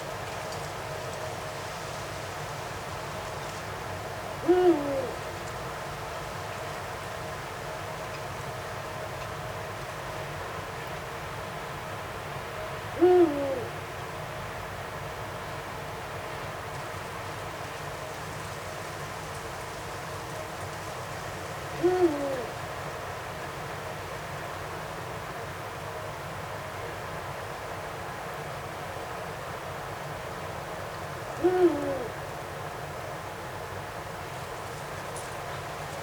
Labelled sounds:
Eurasian Eagle-Owl (Bubo bubo)
- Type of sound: song
- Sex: male
- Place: Montpellier, Hérault, Occitanie, France
- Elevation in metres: 40
- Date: 2022-01-07 07:10